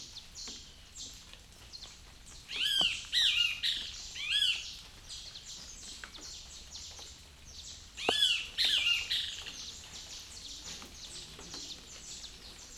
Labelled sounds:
Great Kiskadee (Pitangus sulphuratus)
- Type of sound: song